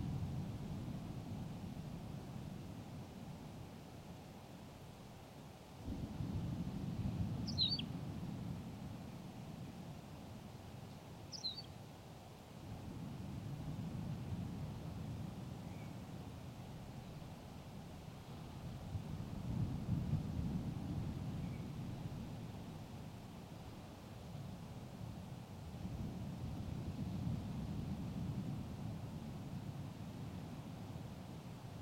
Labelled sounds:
Tawny Pipit (Anthus campestris)
- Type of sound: song